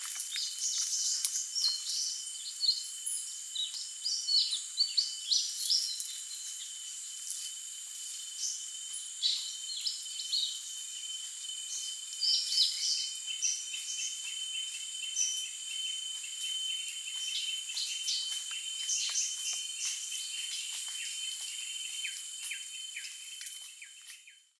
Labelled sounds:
Eastern Crowned Warbler (Phylloscopus coronatus)
- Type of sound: subsong
- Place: MacRitchie Forest, Singapore
- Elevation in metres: 50
- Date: 2021-11-28 10:30